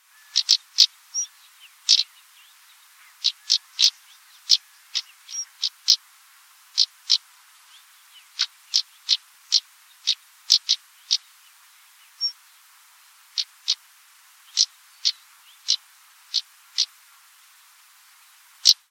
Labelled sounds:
African Stonechat (Saxicola torquatus)
- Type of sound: call
- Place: Tharfield (near Port Alfred), Eastern Cape, South Africa
- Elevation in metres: 20
- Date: 2018-01-20 08:12